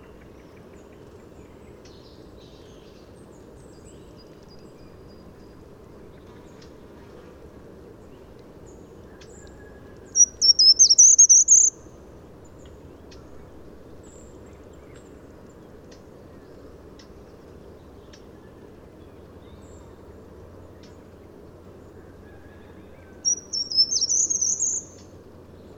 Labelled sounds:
Short-toed Treecreeper (Certhia brachydactyla)
- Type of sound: song